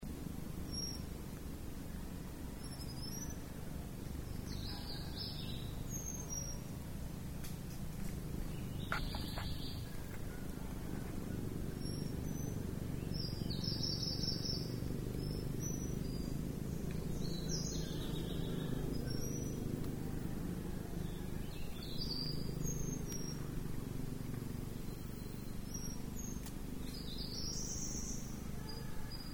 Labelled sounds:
Lompobattang Flycatcher (Ficedula bonthaina)
- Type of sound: song
- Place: Sulawesi: nr Molino, Lompobattang Mts, Indonesia
- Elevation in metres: 1080
- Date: 2011-08-27 06:45